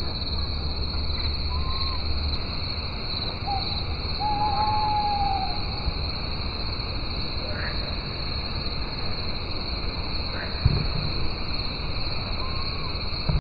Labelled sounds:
Tawny Owl (Strix aluco)
- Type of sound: song